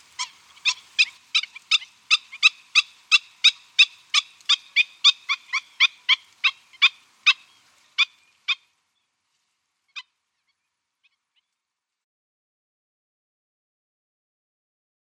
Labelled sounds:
Black-winged Stilt (Himantopus himantopus)
- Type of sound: call